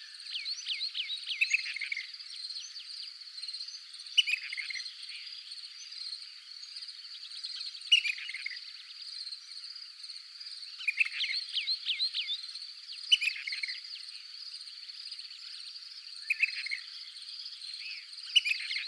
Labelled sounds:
Ash-throated Flycatcher (Myiarchus cinerascens)
- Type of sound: dawn song